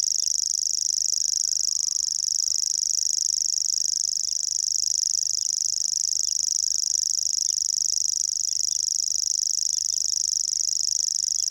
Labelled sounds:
Common Grasshopper Warbler (Locustella naevia)
- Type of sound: song